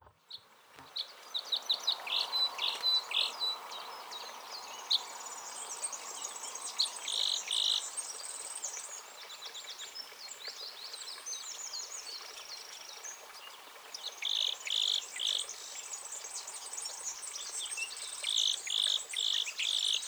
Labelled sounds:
Red Crossbill (Loxia curvirostra)
- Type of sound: call, song
- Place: Montecristo, AQ, Italy
- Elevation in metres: 1600
- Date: 2019-07-06 10:30
- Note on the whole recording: A small group drinking at a mountain fountain